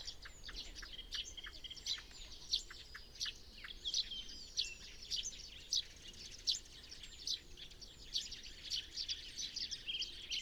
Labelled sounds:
Eurasian Tree Sparrow (Passer montanus)
- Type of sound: call
- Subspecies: montanus
- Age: adult
- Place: Ryedale District (near West Lutton), North Yorkshire, England, United Kingdom
- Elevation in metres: 100
- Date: 2022-04-17 06:45
- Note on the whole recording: Tree sparrow call ... not edited ...background noise